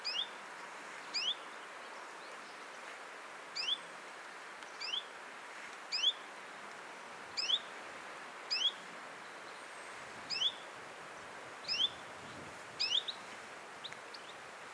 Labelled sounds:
Common Chiffchaff (Phylloscopus collybita)
- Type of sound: call
- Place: Power Head, County Cork, Ireland
- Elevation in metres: 20
- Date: 2018-05-03 16:24
- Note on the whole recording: Two birds calling to each other. High pass filter applied below 2kHz due to wind and noise of the sea in the background